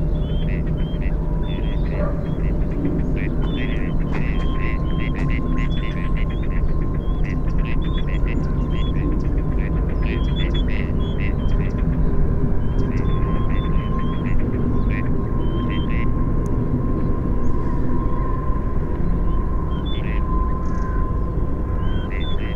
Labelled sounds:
Gadwall (Mareca strepera)